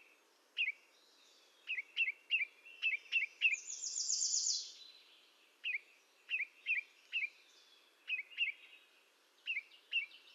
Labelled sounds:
Ruby-crowned Kinglet (Corthylio calendula)
- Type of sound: song